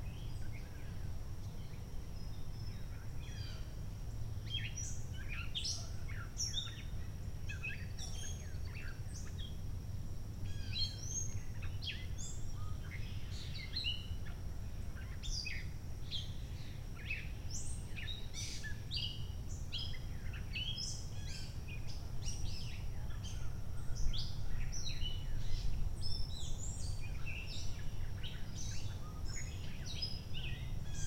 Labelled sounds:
Grey Catbird (Dumetella carolinensis)
- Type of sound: song